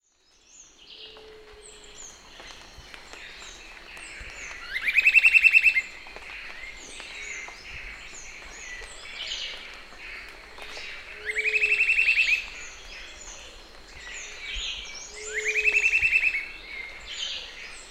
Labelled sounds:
Grey-hooded Attila (Attila rufus)
- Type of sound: call, song
- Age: adult
- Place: Parque Natural Augusto Rushi, São José dos Campos, SP, Brazil
- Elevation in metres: 750
- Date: 2020-12-28 07:00
- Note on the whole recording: Gravada em floresta secundária em estágio avançado de desenvolvimento com dossel com 25 metros de altura